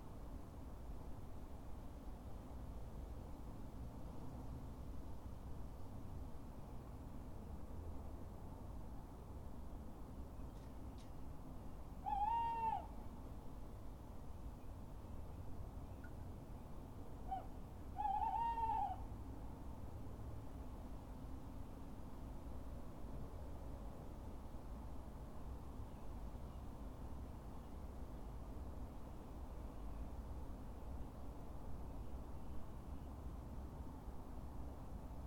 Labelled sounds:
Tawny Owl (Strix aluco)